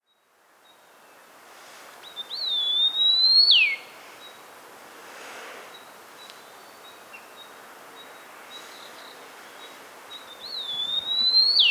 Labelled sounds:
Sunda Bush Warbler (Horornis vulcanius)
- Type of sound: song
- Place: Mount Kinabalu power station, Sabah, Borneo, Malaysia
- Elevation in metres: 1900
- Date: 2017-12-29 08:01